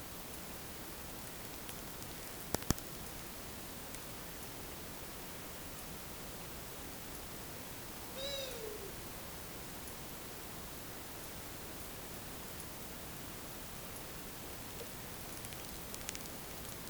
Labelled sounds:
Long-eared Owl (Asio otus)
- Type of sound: song